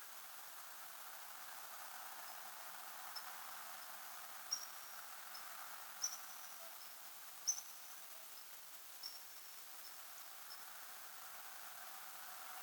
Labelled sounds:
Eurasian Coot (Fulica atra)
- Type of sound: call
- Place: Municipal District of Rosslare (near Coddstown), Wexford, County Wexford, Ireland
- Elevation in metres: 0
- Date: 2024-03-03 05:00
- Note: High pink call